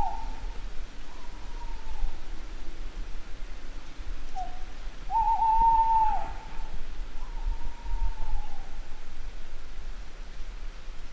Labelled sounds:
Tawny Owl (Strix aluco)
- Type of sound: song